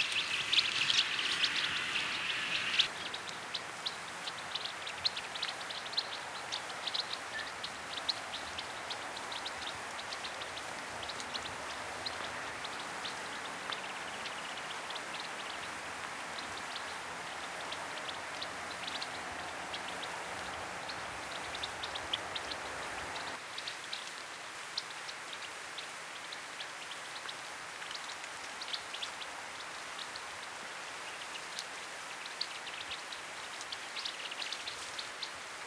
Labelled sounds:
Rufous-banded Miner (Geositta rufipennis)